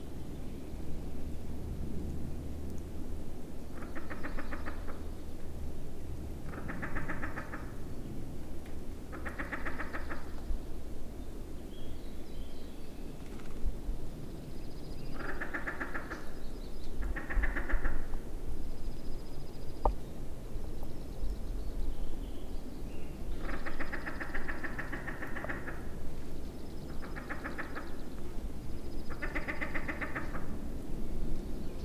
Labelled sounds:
Sooty Grouse (Dendragapus fuliginosus)
- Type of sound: alarm call
- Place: Haskell Peak Road, Tahoe National Forest (near Calpine), Sierra, California, United States
- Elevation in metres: 2100
- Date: 2012-06-22 08:02
- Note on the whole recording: Same session as XC172411. Bird had been flushed from ground and flew high up into thick pine and fir stand. This is a continuation of that other cut, and leads to another flush episode with an alarm flurry. Habitat is montane Jeffrey pine forest interspersed with meadows and clearcuts